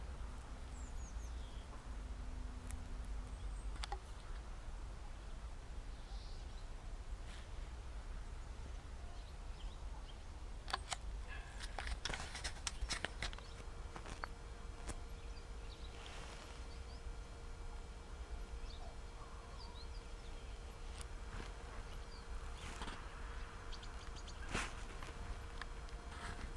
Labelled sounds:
European Goldfinch (Carduelis carduelis)
- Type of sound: call
- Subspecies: carduelis
- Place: Gmina Kęty (near Kęty), Powiat oświęcimski, Małopolskie, Poland
- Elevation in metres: 280
- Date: 2022-02-03 14:55